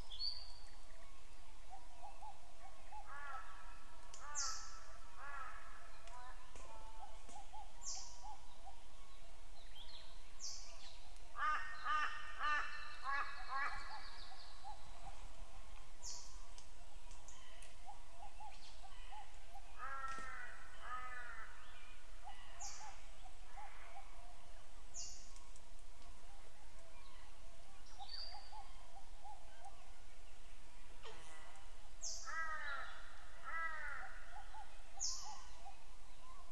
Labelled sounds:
Mistletoebird (Dicaeum hirundinaceum)